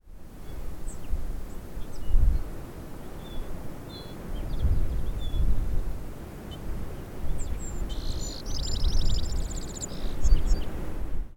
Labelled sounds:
Corsican Finch (Carduelis corsicana)
- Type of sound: call, song
- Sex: male, uncertain
- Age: adult
- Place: Arrondissement de Corte (near Albertacce), Haute-Corse, Corsica, France
- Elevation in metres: 2000
- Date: 2022-05-14 13:00
- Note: Recorded with a ZOOM H4n and its windscreen. Lot of Water Pipit and Northern Wheatear and a couple of Corsican Finches on a grassy mountain pass where I let my recorder